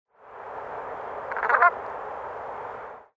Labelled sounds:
Brant Goose (Branta bernicla)
- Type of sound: call
- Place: Fiesta Island, San Diego, California, United States
- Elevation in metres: 0
- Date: 2012-02-16 13:22
- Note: in the bay